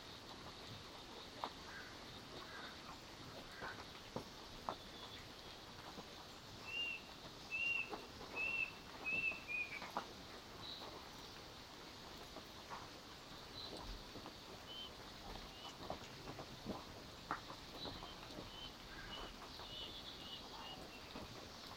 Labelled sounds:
Plaintive Cuckoo (Cacomantis merulinus)